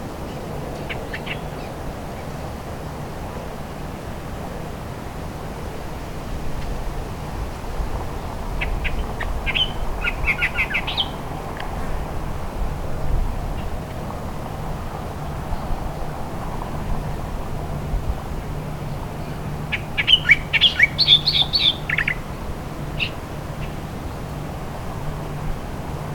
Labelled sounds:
Nauru Reed Warbler (Acrocephalus rehsei)
- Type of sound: song